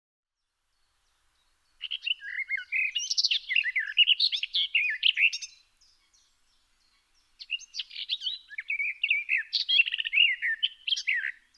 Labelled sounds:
Garden Warbler (Sylvia borin)
- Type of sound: song
- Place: Hulst, Hulst, Zeeland, Netherlands
- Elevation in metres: 0
- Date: 2021-05-01 10:00